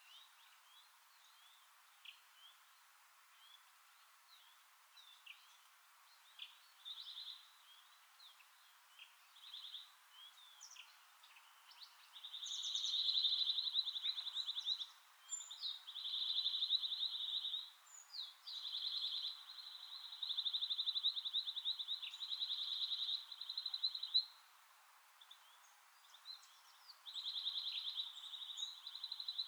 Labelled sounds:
Long-tailed Minivet (Pericrocotus ethologus)
- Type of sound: song